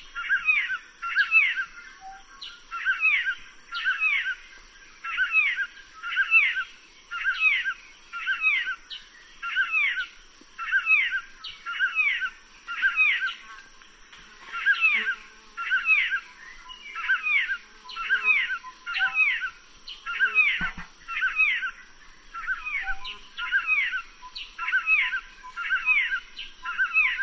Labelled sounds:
Slender-billed Greenbul (Stelgidillas gracilirostris)
- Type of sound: call